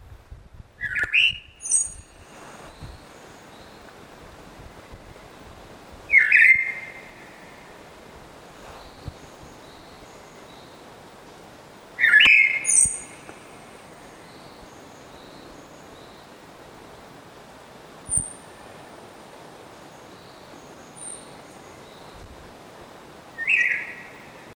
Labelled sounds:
Amami Thrush (Zoothera major)
- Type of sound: song